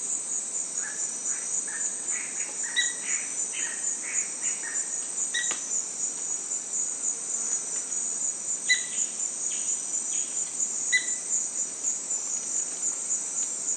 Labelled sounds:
Boat-billed Tody-Tyrant (Hemitriccus josephinae)
- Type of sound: call